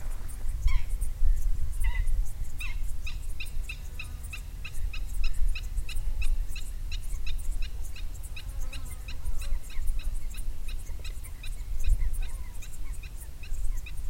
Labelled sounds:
Black-winged Stilt (Himantopus himantopus)
- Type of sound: flight call
- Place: Povljana, Općina Povljana, Zadar County, Croatia
- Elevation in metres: 0
- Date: 2014-07-09 17:30
- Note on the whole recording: a pair mobbing recordist